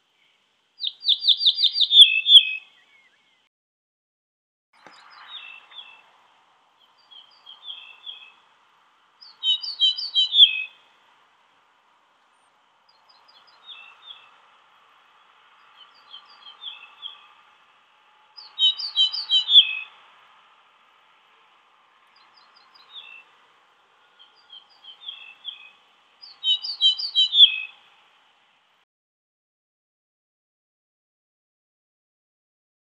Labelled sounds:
Ortolan Bunting (Emberiza hortulana)
- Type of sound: Song